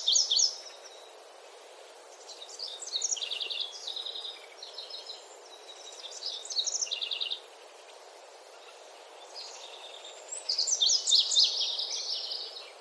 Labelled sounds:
Indigo Bunting (Passerina cyanea)
- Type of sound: song